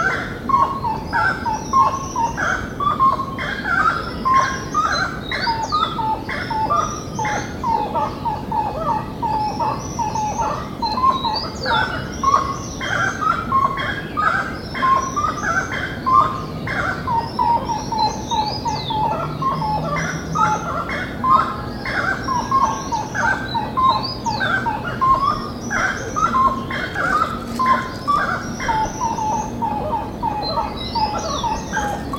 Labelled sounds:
Grey-cowled Wood Rail (Aramides cajaneus)
- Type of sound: duet